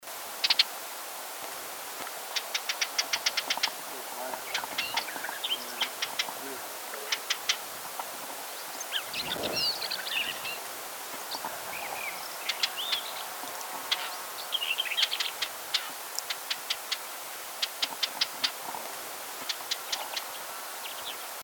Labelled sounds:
Barred Warbler (Curruca nisoria)
- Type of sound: call
- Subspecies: merzbacheri
- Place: Gobi Gurvansaikhan National Park, Khankhongor, Umnugovi, Mongolia
- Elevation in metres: 2300
- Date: 2018-06-10 17:25